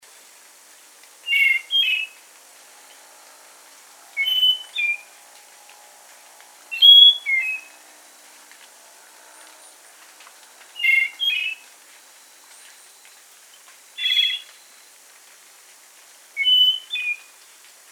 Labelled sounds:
Speckled Nightingale-Thrush (Catharus maculatus)
- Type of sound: song
- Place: Corani Aqueduct Road, Cochabamba, Bolivia
- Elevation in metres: 2600
- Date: 2014-09-15 10:30
- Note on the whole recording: Song in response to playback from an individual about 1-3m up in dense road-edge humid montane woodland. The bird had been doing the "spraypaint can rattle" prior to my recordings, but seemed to have calmed down by the time I hit "record"